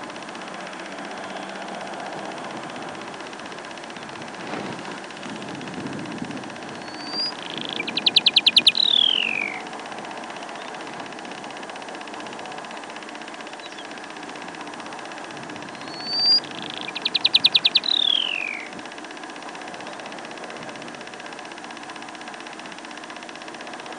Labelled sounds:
African Rock Pipit (Anthus crenatus)
- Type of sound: song